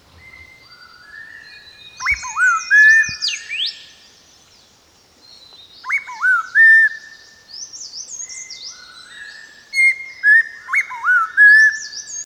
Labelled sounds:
Spotted Laughingthrush (Ianthocincla ocellata)
- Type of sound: song